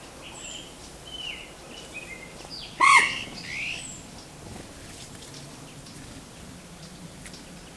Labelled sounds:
Common Moorhen (Gallinula chloropus)
- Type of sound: call
- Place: Santiago (near Tavira), Tavira, Faro, Portugal
- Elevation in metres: 10
- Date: 2019-01-14 17:15